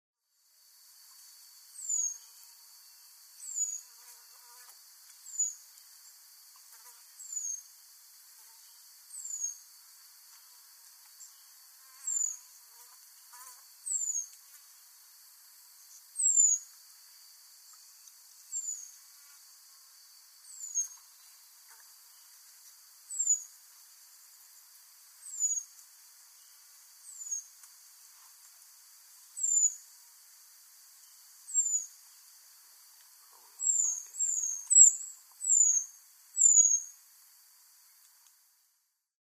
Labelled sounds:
Swamp Flycatcher (Muscicapa aquatica)
- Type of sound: call
- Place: Mole National Park, Ghana
- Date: 2022-03-18 11:00